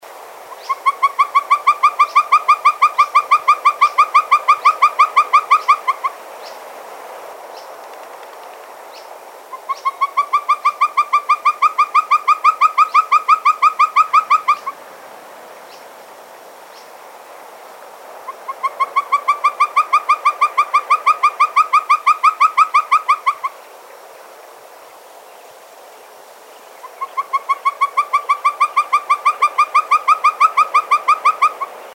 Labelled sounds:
Pacific Pygmy Owl (Glaucidium peruanum)
- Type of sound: song
- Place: Parque Nacional Machalilla, Manabí, Ecuador
- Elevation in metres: 5
- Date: 2001-07-29 06:30